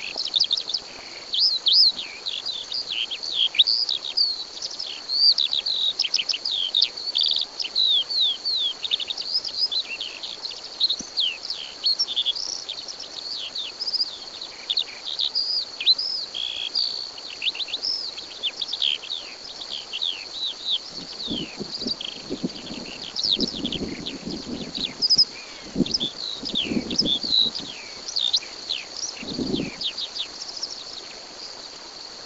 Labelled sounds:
Eurasian Skylark (Alauda arvensis)
- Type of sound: song